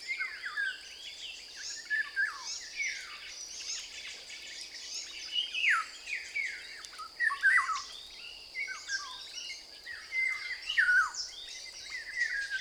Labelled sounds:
Eurasian Golden Oriole (Oriolus oriolus)